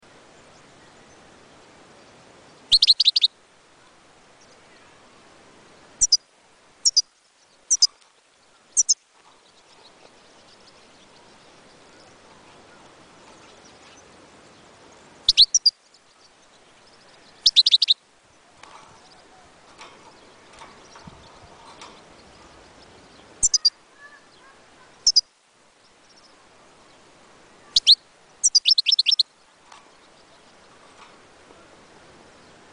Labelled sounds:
European Goldfinch (Carduelis carduelis)
- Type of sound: call
- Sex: male
- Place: Oujda, Préfecture d'Oujda-Angad, Oriental, Morocco
- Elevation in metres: 550
- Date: 2019-06-06 10:00